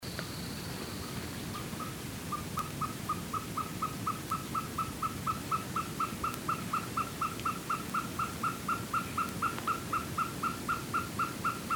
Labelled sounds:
Blackish Tapaculo (Scytalopus latrans)
- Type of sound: song
- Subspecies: latrans
- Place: Pichincha: Yanacocha, Volcán Pichincha, Ecuador
- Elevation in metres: 3500
- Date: 1990-12-09